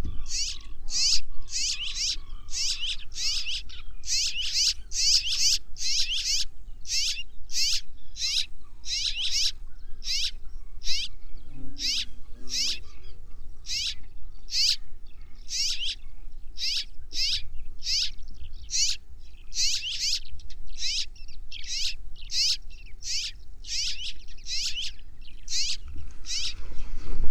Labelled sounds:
Rock Sparrow (Petronia petronia)
- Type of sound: call
- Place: Ögiy, O'giinuur, Arkhangai, Mongolia
- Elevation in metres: 1300
- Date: 2023-05-30 10:46